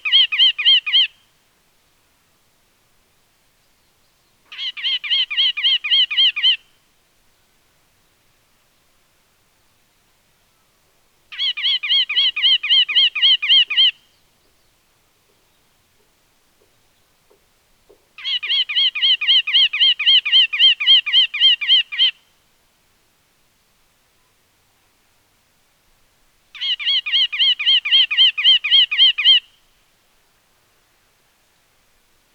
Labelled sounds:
Algerian Nuthatch (Sitta ledanti)
- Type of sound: song